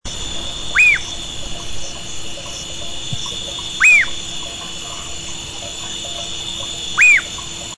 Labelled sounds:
Pygmy Nightjar (Nyctipolus hirundinaceus)
- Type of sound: song
- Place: Serrita, Serrita, Pernambuco, Brazil
- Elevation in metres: 420
- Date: 2009-04-19 18:30